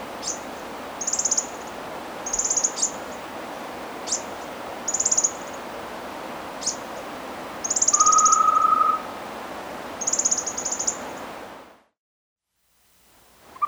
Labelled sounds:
Slender-billed Scimitar Babbler (Pomatorhinus superciliaris)